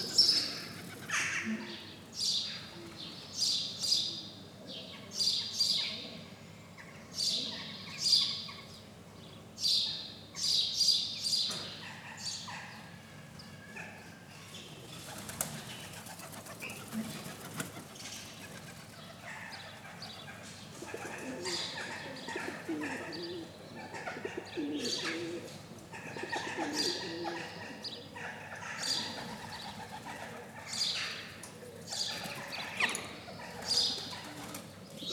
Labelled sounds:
House Sparrow (Passer domesticus)
- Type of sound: call